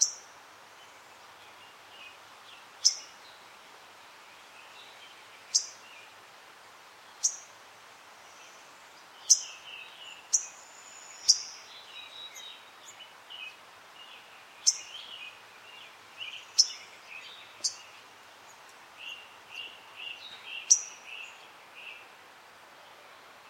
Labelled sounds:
Northern Waterthrush (Parkesia noveboracensis)
- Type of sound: call